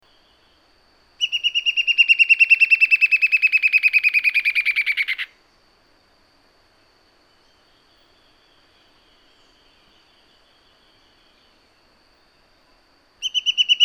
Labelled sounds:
White-browed Antbird (Myrmoborus leucophrys)
- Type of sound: song
- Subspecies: leucophrys
- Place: Huasquila Amazon Lodge, Napo, Ecuador
- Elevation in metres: 800
- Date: 2012-03-26 07:00
- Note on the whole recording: response to playback from a male bird, singing from a perch about 2m off the ground in the dense understory of second growth forest